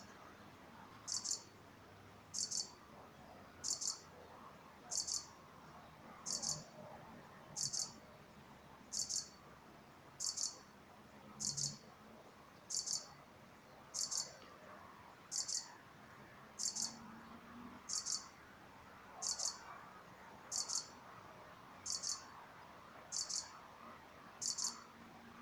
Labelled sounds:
Lesser Violetear (Colibri cyanotus)
- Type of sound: call
- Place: Universidad Pedagógica Nacional Sede Parque Nacional, Bogotá, Colombia
- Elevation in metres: 2700
- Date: 2016-10-04 09:09